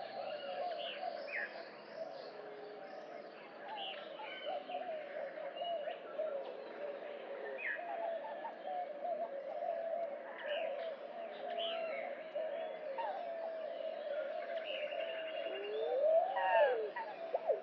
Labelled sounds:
Red-billed Pigeon (Patagioenas flavirostris)